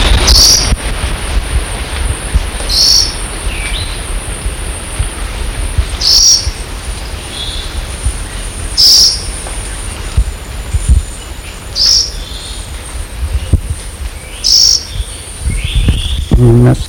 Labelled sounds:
Micronesian Myzomela (Myzomela rubratra)
- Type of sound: begging
- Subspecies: dichromata
- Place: Mangrove swamp, Enipein, Pohnpei, Federated States of Micronesia, Micronesia
- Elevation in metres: 0